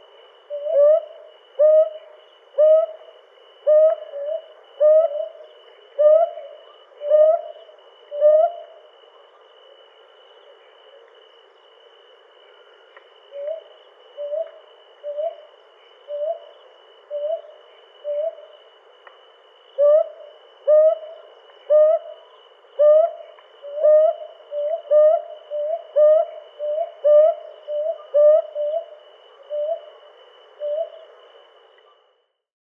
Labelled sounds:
Hume's Hawk-Owl (Ninox obscura)
- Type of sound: song